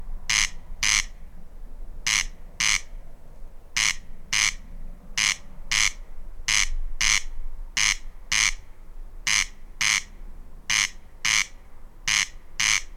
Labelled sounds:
Corn Crake (Crex crex)
- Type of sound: Song
- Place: Auewiesen Auhagen, district Schaumburg, Lower Saxony., Germany
- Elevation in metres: 60
- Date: 2010-05-20 22:56
- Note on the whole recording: Very close bird, less than 10 m